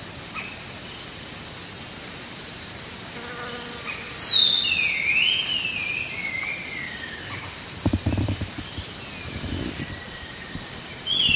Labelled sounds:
Red-and-black Grosbeak (Periporphyrus erythromelas)
- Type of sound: song